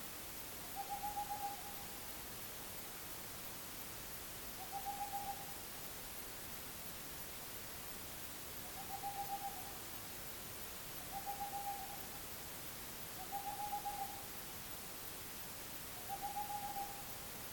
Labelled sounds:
Boreal Owl (Aegolius funereus)